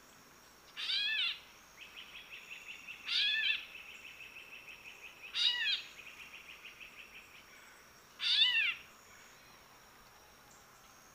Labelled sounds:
Grey Catbird (Dumetella carolinensis)